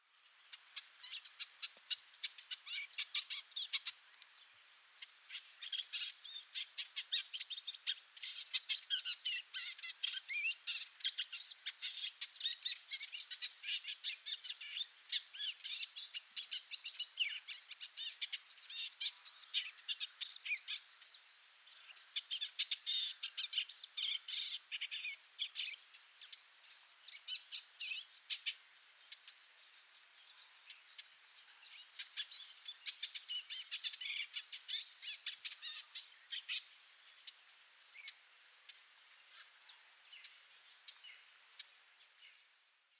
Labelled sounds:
Western Olivaceous Warbler (Iduna opaca)
- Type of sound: call, song
- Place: Djoudj NP (Gainthe et Khar), Saint-Louis, Senegal
- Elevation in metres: 5
- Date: 2016-11-17 08:30
- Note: One bird singing, another calling nearby